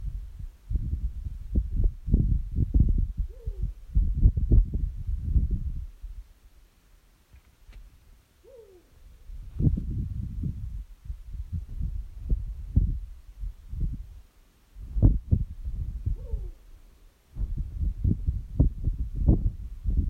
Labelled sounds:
Pharaoh Eagle-Owl (Bubo ascalaphus)
- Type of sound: call, nocturnal flight call
- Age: adult
- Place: Imiter, Ouarzazate Province, Drâa-Tafilalet, Morocco
- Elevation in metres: 1500
- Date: 2023-04-02 06:30